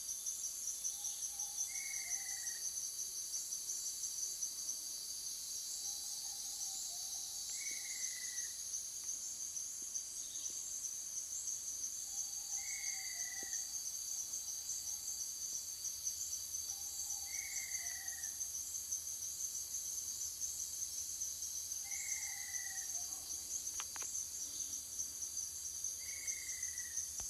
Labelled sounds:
Spot-crowned Antvireo (Dysithamnus puncticeps)
- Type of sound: call
- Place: Limbo Plot, Pipeline Road, Panama
- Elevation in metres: 160
- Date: 2021-05-04 08:30